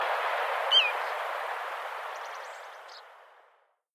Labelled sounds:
Little Ringed Plover (Charadrius dubius)
- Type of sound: flight call
- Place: Varen, Leuk, Wallis, Switzerland
- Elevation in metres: 600
- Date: 2017-06-02 07:10